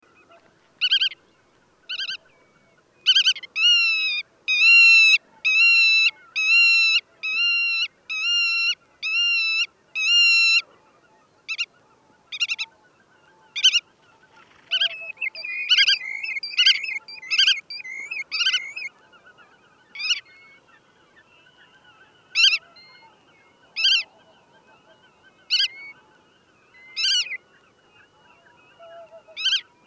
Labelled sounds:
Black-tailed Godwit (Limosa limosa)
- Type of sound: alarm call
- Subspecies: islandica
- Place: Selfoss, Iceland
- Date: 2011-06-03 05:29